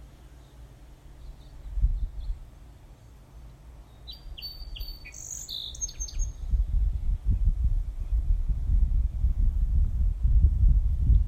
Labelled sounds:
Song Sparrow (Melospiza melodia)
- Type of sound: song